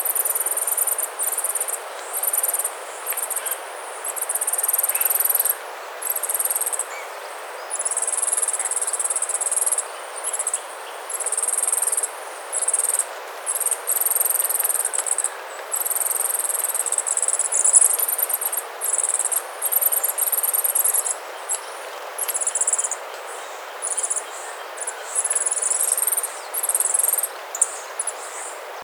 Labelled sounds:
Pearled Treerunner (Margarornis squamiger)
- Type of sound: call?